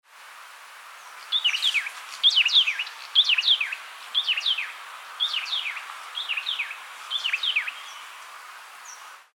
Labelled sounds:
Chubb's Cisticola (Cisticola chubbi)
- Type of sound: song
- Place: Mgahinga National Park, Kisoro, Uganda
- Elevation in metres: 2400
- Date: 2015-02-24 06:58